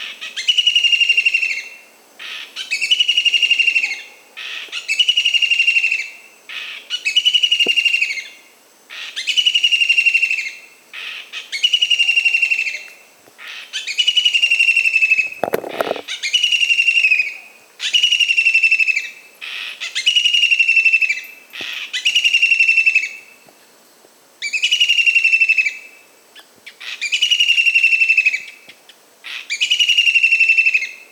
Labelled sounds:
White-throated Kingfisher (Halcyon smyrnensis)
- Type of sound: song